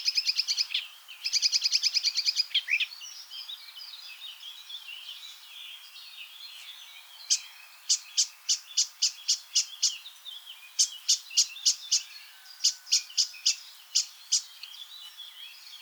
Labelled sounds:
Icterine Warbler (Hippolais icterina)